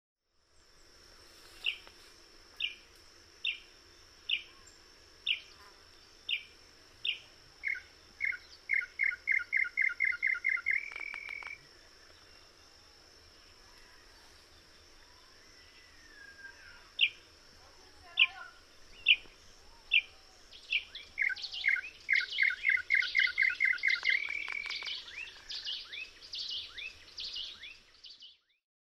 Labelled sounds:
White-winged Swamp Warbler (Bradypterus carpalis)